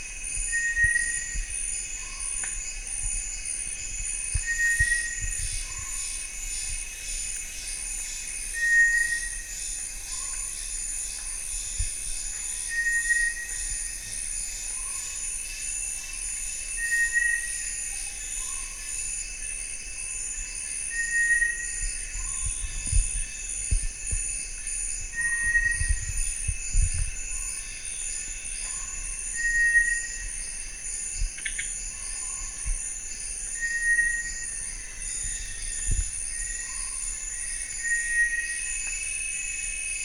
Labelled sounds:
Bartlett's Tinamou (Crypturellus bartletti)
- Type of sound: song